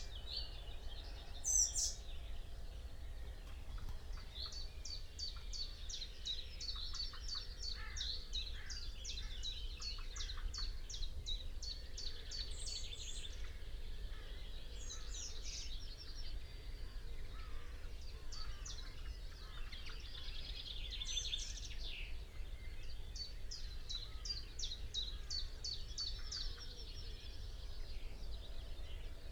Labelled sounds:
Carrion Crow (Corvus corone)